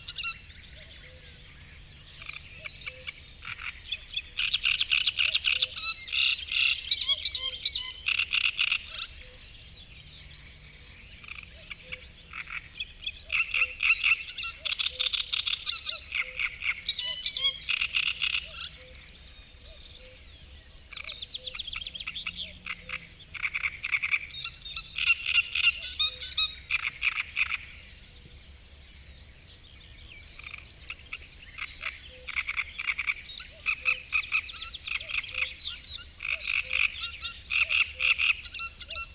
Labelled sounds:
Marsh Frog (Pelophylax ridibundus)
- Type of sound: advertisement call